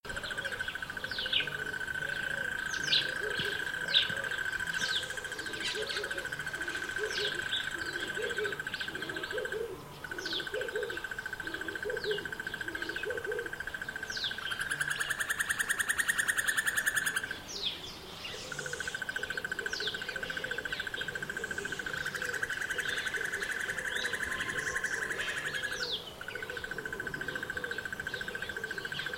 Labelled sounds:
Crested Barbet (Trachyphonus vaillantii)
- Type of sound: call
- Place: Cradock, Stormberg District, Eastern Cape, South Africa
- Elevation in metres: 1100
- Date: 2015-08-02 09:30
- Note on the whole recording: Three birds seen calling from a tall tree in a farm garden early in the morning in mid winter